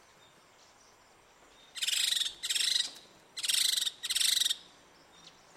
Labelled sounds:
Woodland Kingfisher (Halcyon senegalensis)
- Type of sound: call, flight call
- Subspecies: fuscopileus
- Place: Irobo, Région des lagunes, Ivory Coast
- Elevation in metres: 60
- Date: 2017-05-01 10:00